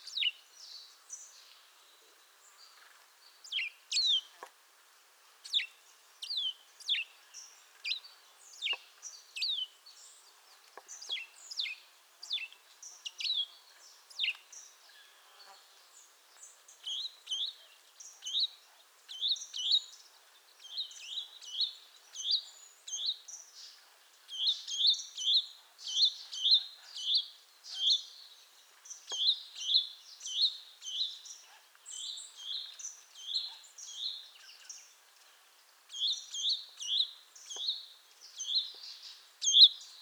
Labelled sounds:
Hutton's Vireo (Vireo huttoni)
- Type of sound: subsong